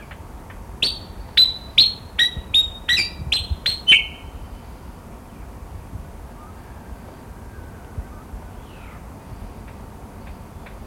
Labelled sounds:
Willie Wagtail (Rhipidura leucophrys)
- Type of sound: song